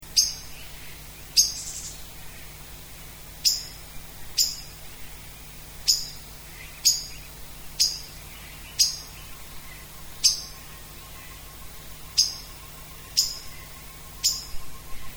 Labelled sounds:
Rufous-breasted Leaftosser (Sclerurus scansor)
- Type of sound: call
- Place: Parque do Zizo, Sao Paulo State, Brazil
- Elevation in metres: 630
- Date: 2005-11-29 8:30